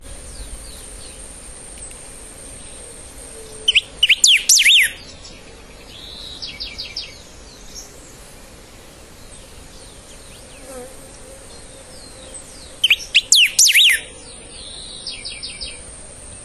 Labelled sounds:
Golden-billed Saltator (Saltator aurantiirostris)
- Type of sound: song
- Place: Arroyo Mataojo -Salto, Uruguay
- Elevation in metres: 140
- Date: 2010-11-28 09:00